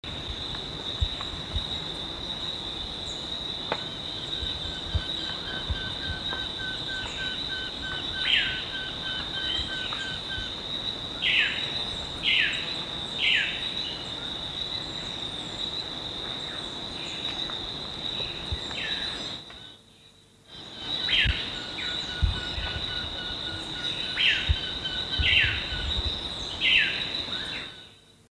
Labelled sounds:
Orange-breasted Falcon (Falco deiroleucus)
- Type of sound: call
- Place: Torcillo-Sarayoj, Madidi National Park, Franz Tamayo, Departamento de La Paz, Bolivia
- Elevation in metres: 2300
- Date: 2002-10-15 15:10